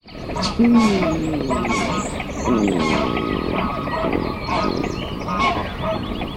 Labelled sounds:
Water Rail (Rallus aquaticus)
- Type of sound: call
- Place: Häcklebergsviken, Trögden, Uppsala län, Sweden
- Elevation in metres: 0
- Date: 2018-04-19 04:30